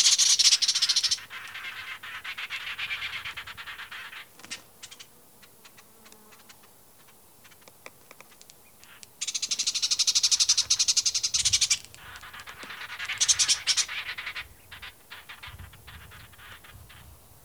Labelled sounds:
Boucard's Wren (Campylorhynchus jocosus)